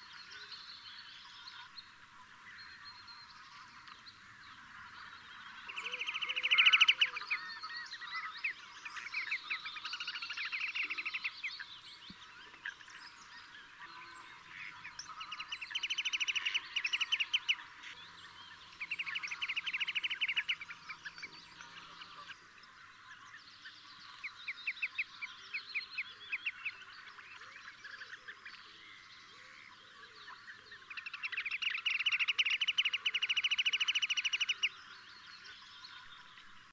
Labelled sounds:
Marsh Sandpiper (Tringa stagnatilis)